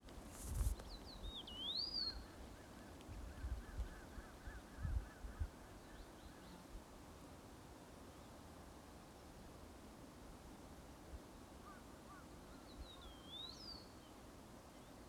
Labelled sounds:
Aberrant Bush Warbler (Horornis flavolivaceus)
- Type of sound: song
- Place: Bei Mu-Ping area, Wolong-Balang Shan highway, Sichuan, China
- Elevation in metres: 3300
- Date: 2022-06-15 10:17